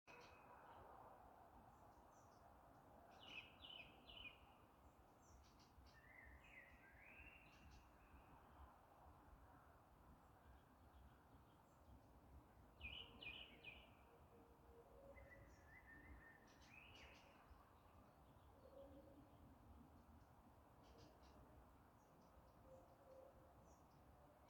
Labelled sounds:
Ring Ouzel (Turdus torquatus)
- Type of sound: song
- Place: Mjölby Hembygdsförening (near Mjölby), Mjölby Municipality, Östergötlands län, Sweden
- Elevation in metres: 5
- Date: 2022-05-21 22:00
- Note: No filtering, no adjustments to the recording. The bird was stationary in a large oak in a small park in the centre of a small town. Playback was used before the recording. Bird never seen